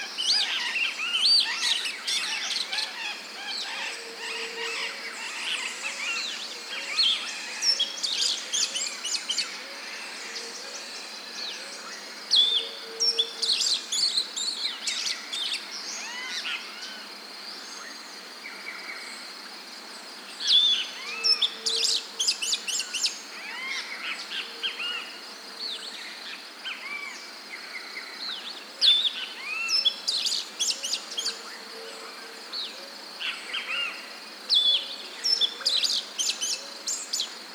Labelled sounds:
Yellow-legged Thrush (Turdus flavipes)
- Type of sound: song